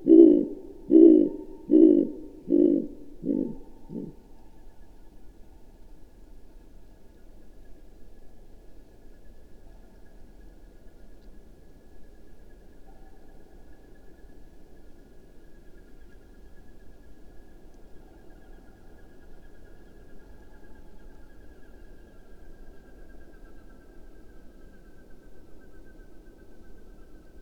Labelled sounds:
Great Grey Owl (Strix nebulosa)
- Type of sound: song